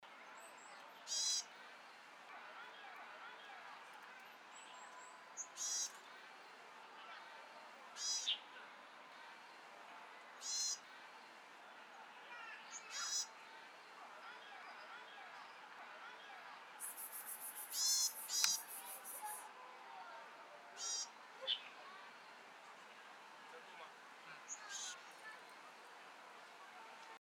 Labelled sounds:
Varied Tit (Sittiparus varius)
- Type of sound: call
- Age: adult
- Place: Changfeng Park (near Shanghai), Shang Hai Shi, China
- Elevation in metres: 0
- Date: 2012-02-13 14:00